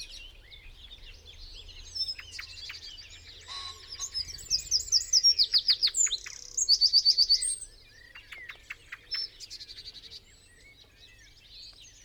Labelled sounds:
Common Blackbird (Turdus merula)